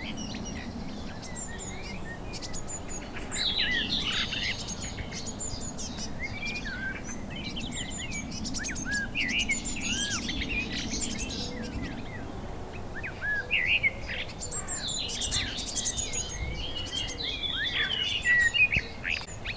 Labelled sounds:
Eurasian Blue Tit (Cyanistes caeruleus)
- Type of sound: call